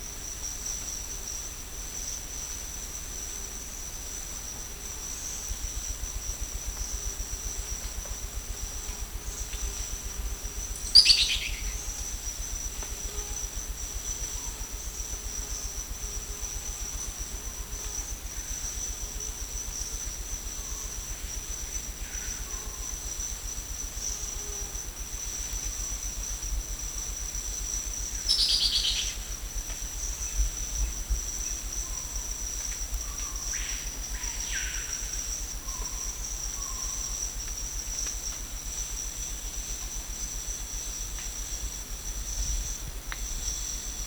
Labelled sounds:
Olivaceous Flatbill (Rhynchocyclus olivaceus)
- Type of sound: song
- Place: Bahia; Una, Ecoparque, Brazil
- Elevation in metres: 50
- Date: 2004-03-10
- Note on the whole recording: Previously published on AVoCet as AV10273. Certainty: 100%. ID determined by: not specifically indicated; recordist normally sees birds recorded and indicates if any question; matches XC cuts. Response to playback. GPS: estimate from Google Earth. first strophe is natural, second is in response to playback of first